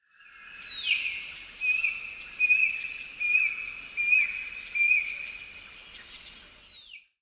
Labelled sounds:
Brush Cuckoo (Cacomantis variolosus)
- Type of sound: song
- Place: Coorongooba campground, Wollemi NP, New South Wales, Australia
- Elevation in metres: 280
- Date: 2013-10-25 07:00
- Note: Descending song phrase